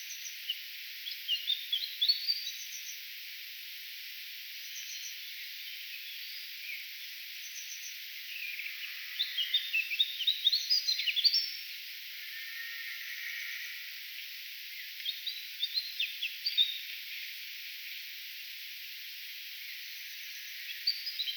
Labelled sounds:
Pemba White-eye (Zosterops vaughani)
- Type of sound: song
- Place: Pemba North, Ngezi Forest edge, Tanzania
- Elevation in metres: 35
- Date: 2021-01-17 07:27